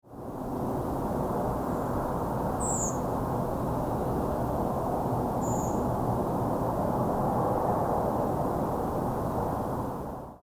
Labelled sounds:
Redwing (Turdus iliacus)
- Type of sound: nocturnal flight call
- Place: Pihlajamäki, Helsinki, Uusimaa, Finland
- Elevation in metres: 40
- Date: 2019-10-29 05:08